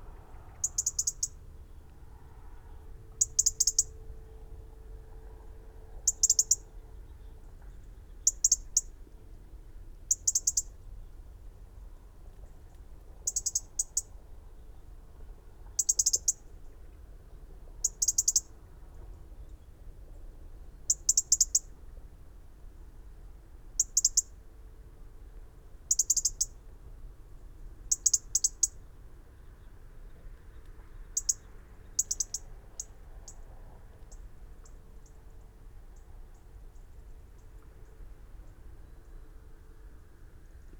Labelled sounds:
European Robin (Erithacus rubecula)
- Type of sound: call